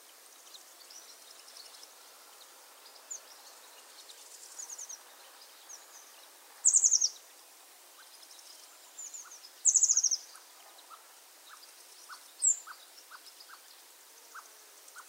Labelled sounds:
Eurasian Blue Tit (Cyanistes caeruleus)